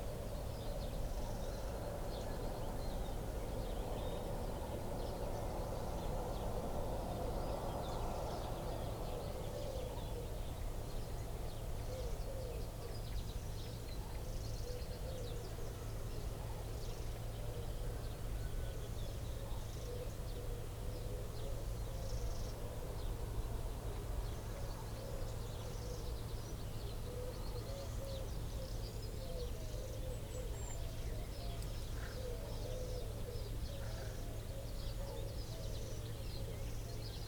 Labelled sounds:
Common Wood Pigeon (Columba palumbus)